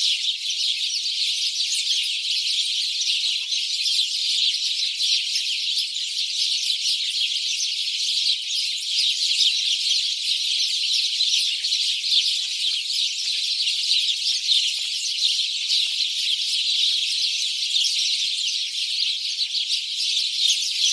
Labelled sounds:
House Sparrow (Passer domesticus)
- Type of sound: song